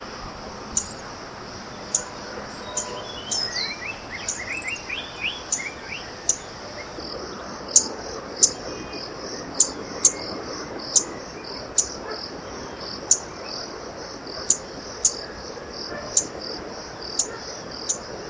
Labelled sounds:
Pale-billed Flowerpecker (Dicaeum erythrorhynchos)
- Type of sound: call
- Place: Udawattakele, Kandy, Sri Lanka
- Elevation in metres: 600
- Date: 2014-12-12 08:00